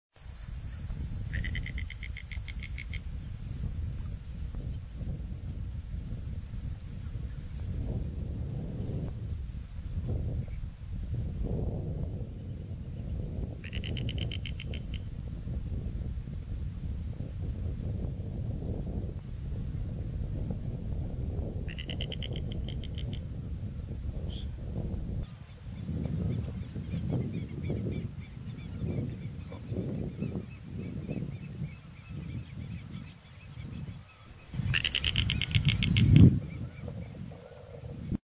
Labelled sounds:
Snail Kite (Rostrhamus sociabilis)
- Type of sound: call
- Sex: female, male
- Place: Estancia S. Juan Poriahu, Corrientes -27.42, -57.11, Argentina
- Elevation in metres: 70
- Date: 1998-05-23 07:30
- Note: Calls of one adult kite perched in emergent marsh vegetation